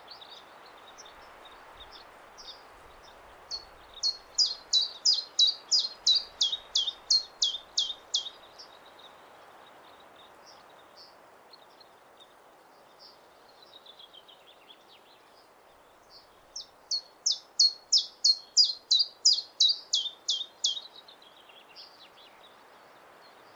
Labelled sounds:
Common Chiffchaff (Phylloscopus collybita)
- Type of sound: song